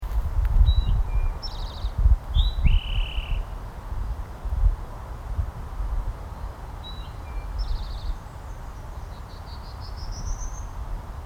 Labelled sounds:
Eastern Towhee (Pipilo erythrophthalmus)
- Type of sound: call, song
- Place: Doodletown Road, Bear Mountain, Rockland, New York, United States
- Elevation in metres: 150
- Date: 2017-07-19 08:30